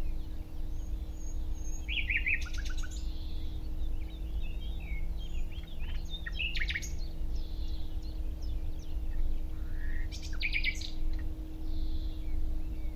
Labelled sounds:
Common Nightingale (Luscinia megarhynchos)
- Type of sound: song